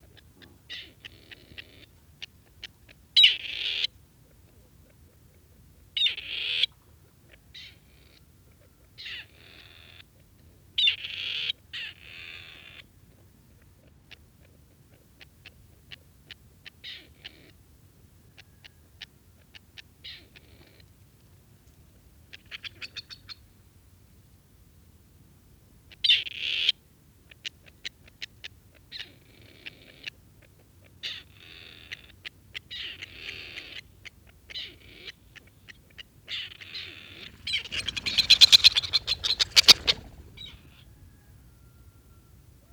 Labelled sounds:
Grey Partridge (Perdix perdix)
- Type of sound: call, flight call
- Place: near Cold Kirby, North Yorkshire, England, United Kingdom
- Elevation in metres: 240
- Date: 1982-02-20 06:30
- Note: calls from a covey of 4, take-off and flight at end